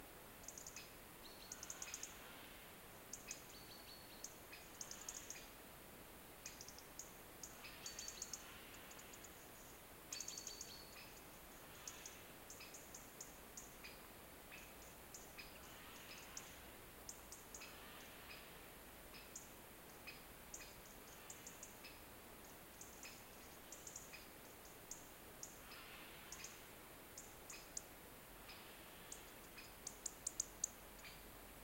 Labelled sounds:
European Robin (Erithacus rubecula)
- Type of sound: call
- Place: Dubrava, Brescki rajon, Brest Region, Belarus
- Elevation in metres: 160
- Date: 2021-10-11 17:51